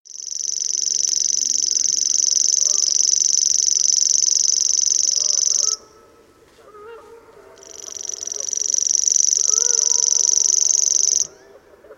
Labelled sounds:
Common Grasshopper Warbler (Locustella naevia)
- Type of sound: song
- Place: Tessenderlo, Limburg, Vlaanderen, Belgium
- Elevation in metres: 20
- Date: 2020-05-08 22:00